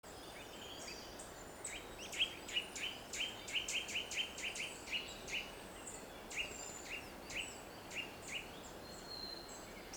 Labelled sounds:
Eurasian Nuthatch (Sitta europaea)
- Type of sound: call
- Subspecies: rubiginosa
- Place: Lerik, Ardabil Province, Azerbaijan
- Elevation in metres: 1100
- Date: 2019-04-05 18:00